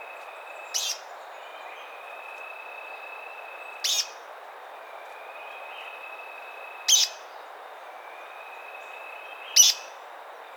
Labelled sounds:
Spillmann's Tapaculo (Scytalopus spillmanni)
- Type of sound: call
- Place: Ibague, Tolima, Corregimiento de Juntas, Reserva Forestal El Palmar, Colombia
- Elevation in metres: 2600
- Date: 2020-08-18 09:30
- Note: same ind. as XC583491